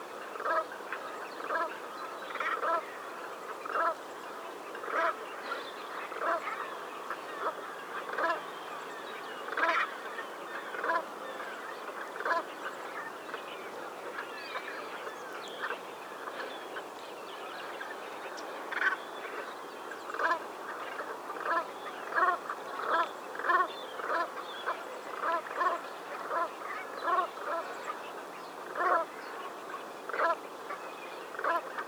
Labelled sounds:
Brant Goose (Branta bernicla)
- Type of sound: call
- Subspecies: bernicla
- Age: adult
- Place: Chelmsford (near South Woodham Ferrers), Essex, England, United Kingdom
- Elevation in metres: 0
- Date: 2024-01-14 09:00
- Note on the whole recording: About 40 or 50 birds on the water at low tide. They can be heard calling and bathing